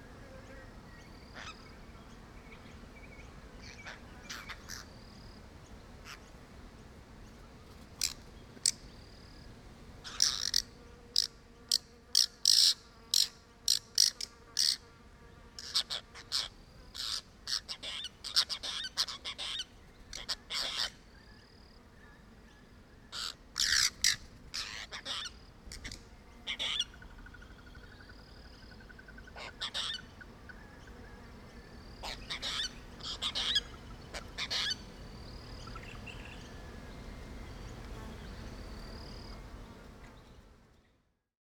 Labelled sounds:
Apostlebird (Struthidea cinerea)
- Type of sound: call